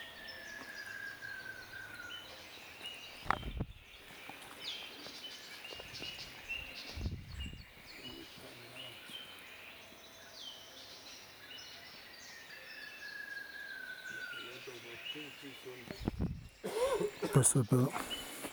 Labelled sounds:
Red-tailed Bristlebill (Bleda syndactylus)
- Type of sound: song
- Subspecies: woosnami
- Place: Kakamega Forest, Kenya
- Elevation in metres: 1600
- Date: 2023-04-14 08:30